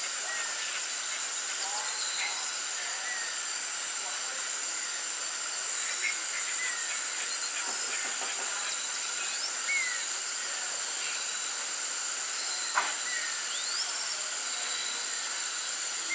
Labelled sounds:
Swainson's Flycatcher (Myiarchus swainsoni)
- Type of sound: song